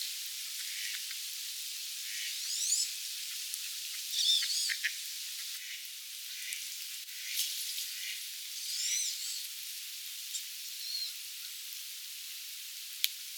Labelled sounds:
Wood Duck (Aix sponsa)
- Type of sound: call
- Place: Wooded pond at eastern side of Beckwith Park, Canada
- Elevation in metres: 50
- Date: 2022-11-11 17:00